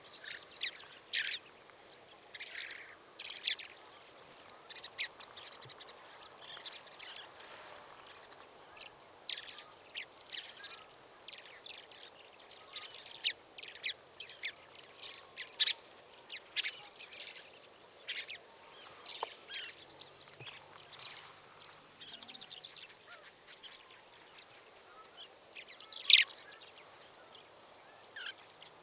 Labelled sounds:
Blyth's Pipit (Anthus godlewskii)
- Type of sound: flight call
- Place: Ögiy, Ulziit, Arkhangai, Mongolia
- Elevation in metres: 1300
- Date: 2022-09-09 08:00